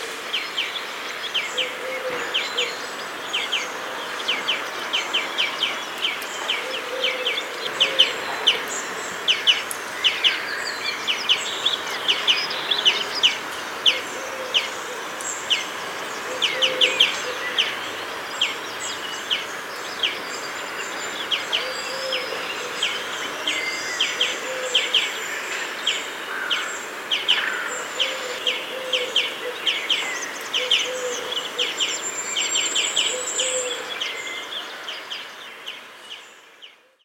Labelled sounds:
European Greenfinch (Chloris chloris)